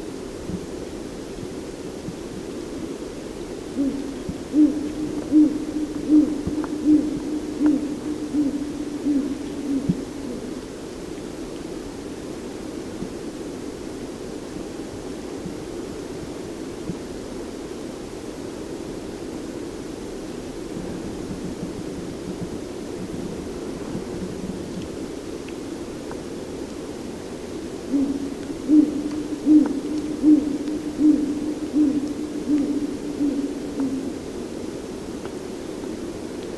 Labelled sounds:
Great Grey Owl (Strix nebulosa)
- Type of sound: song